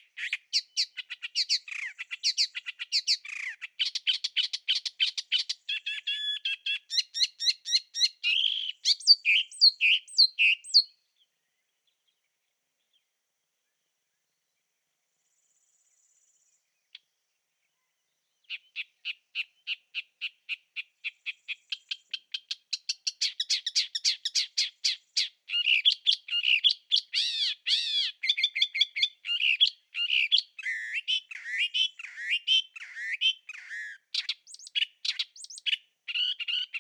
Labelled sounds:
Thick-billed Warbler (Arundinax aedon)
- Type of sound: song